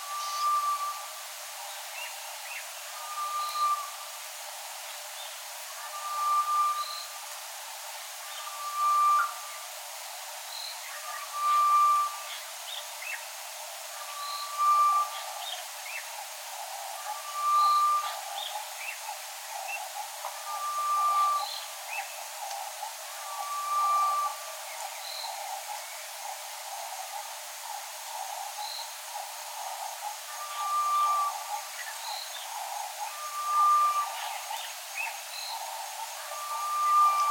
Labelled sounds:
Grey-headed Bushshrike (Malaconotus blanchoti)
- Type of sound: call